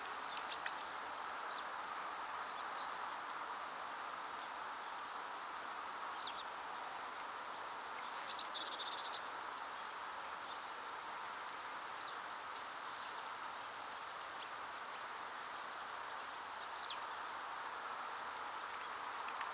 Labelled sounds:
Tawny Pipit (Anthus campestris)
- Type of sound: flight call
- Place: Davron, Yvelines, Île-de-France, France
- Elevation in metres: 110
- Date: 2021-08-27 07:30